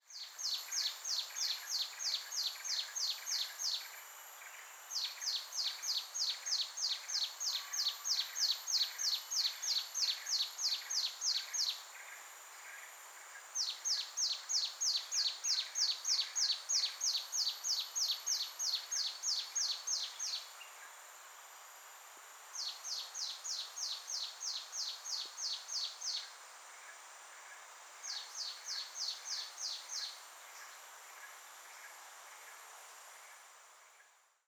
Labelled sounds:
Rufescent Prinia (Prinia rufescens)
- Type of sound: song
- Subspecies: extrema
- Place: Gunung Nuang Recreational Forest, Hulu Langat District (near Hulu Langat), Selangor, Malaysia
- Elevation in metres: 160
- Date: 2022-07-17 11:30